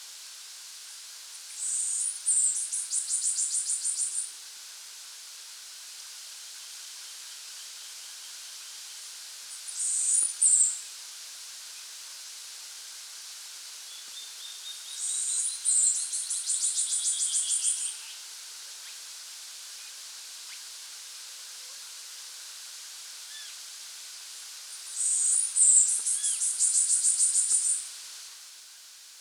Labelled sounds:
Slate-colored Seedeater (Sporophila schistacea)